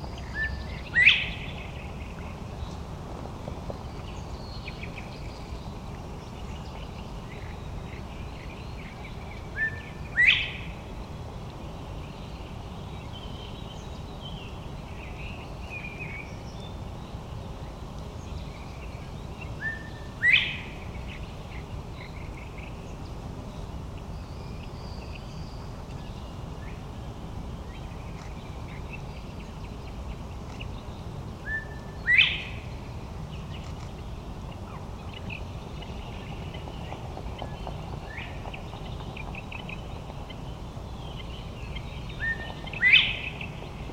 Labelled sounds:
Northern Bobwhite (Colinus virginianus)
- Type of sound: song